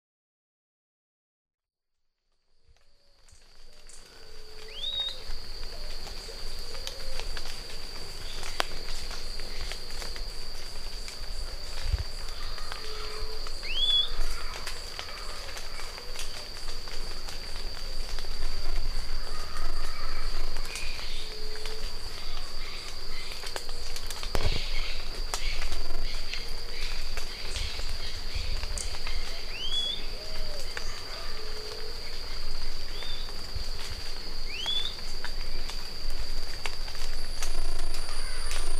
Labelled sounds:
Band-tailed Manakin (Pipra fasciicauda)
- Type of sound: call
- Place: Morro do Diabo State Park, Teodoro Sampaio, São Paulo, Brazil
- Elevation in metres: 280
- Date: 2012-05-24 08:30